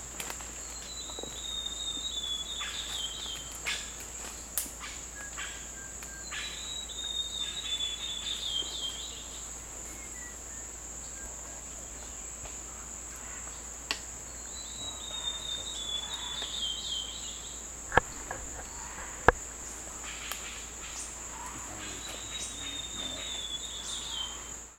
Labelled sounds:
Amazonian Grosbeak (Cyanoloxia rothschildii)